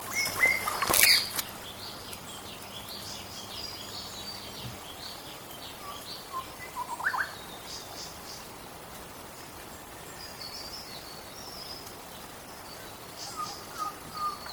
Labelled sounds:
Rufous Shrikethrush (Colluricincla rufogaster)
- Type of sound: song
- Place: Byfield, Australia
- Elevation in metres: 75
- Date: 2010-07-27 06:39